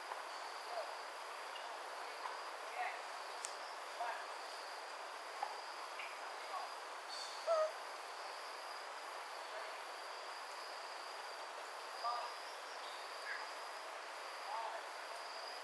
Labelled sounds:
Sunda Scops Owl (Otus lempiji)
- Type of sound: song